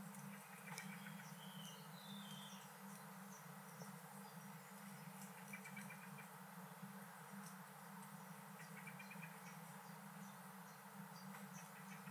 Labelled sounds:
Common Blackbird (Turdus merula)
- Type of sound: call